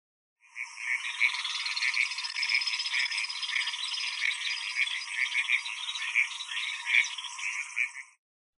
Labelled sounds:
Bogota Rail (Rallus semiplumbeus)
- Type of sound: song
- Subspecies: semiplumbeus
- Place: Finca El Emporio (represa), Villa de Leyva, Boyaca, Colombia
- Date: 2002-06-04
- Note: Sporadill